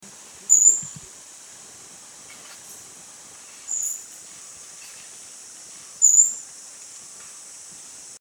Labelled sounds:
White-bellied Kingfisher (Corythornis leucogaster)
- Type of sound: call
- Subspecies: bowdleri
- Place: Ankasa NR, Ghana
- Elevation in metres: 100
- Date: 2016-04-09